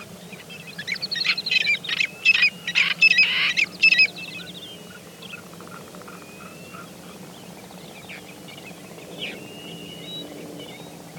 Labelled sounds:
Orange River Francolin (Scleroptila gutturalis)
- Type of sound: song